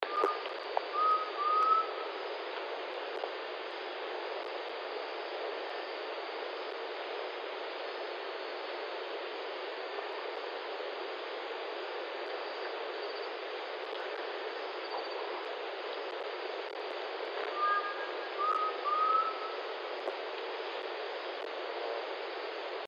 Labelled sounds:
Undulated Tinamou (Crypturellus undulatus)
- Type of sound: song
- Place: Pousada Rio Azul, PA, Brazil
- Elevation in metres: 220
- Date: 2007-10-08 17:34